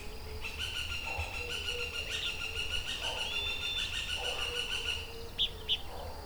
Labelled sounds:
Roadside Hawk (Rupornis magnirostris)
- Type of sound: song
- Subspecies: magniplumis
- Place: Rio João Mendes, Niterói, Rio de Janeiro, Brazil
- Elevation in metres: 0
- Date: 2020-08-02 08:00